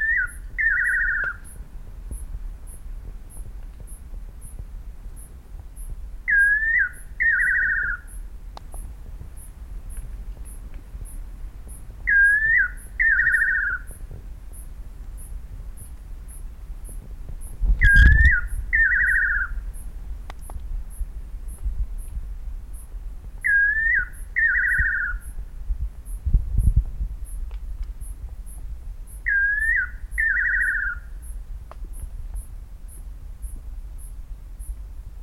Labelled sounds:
Black-shouldered Nightjar (Caprimulgus nigriscapularis)
- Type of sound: song